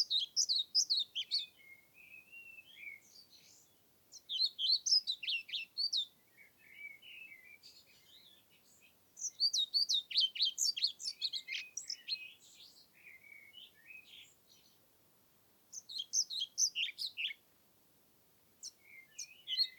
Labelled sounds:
European Pied Flycatcher (Ficedula hypoleuca)
- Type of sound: song